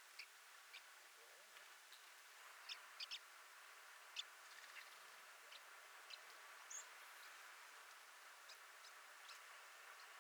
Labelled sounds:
European Rock Pipit (Anthus petrosus)